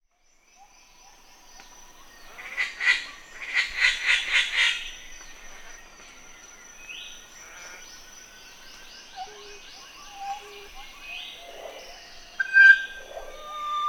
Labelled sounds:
Bornean Black Magpie (Platysmurus aterrimus)
- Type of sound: call, song
- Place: SAFE project, Sabah, Borneo, Malaysia
- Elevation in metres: 400